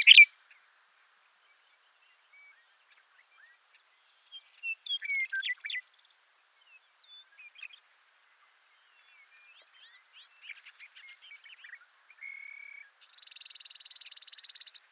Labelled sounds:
Western Meadowlark (Sturnella neglecta)